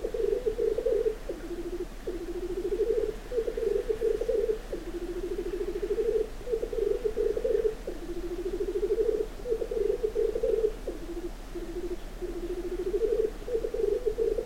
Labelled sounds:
Black Grouse (Lyrurus tetrix)